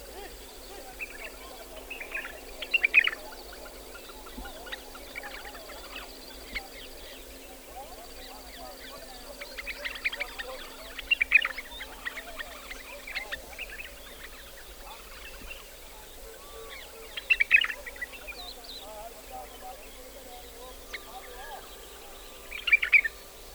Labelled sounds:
White-eared Bulbul (Pycnonotus leucotis)
- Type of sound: call, song
- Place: Surendra (near Shivpuri), Shivpuri, Madhya Pradesh, India
- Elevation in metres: 460